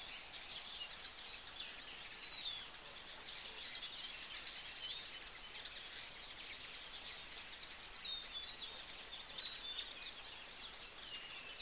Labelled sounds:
Common Linnet (Linaria cannabina)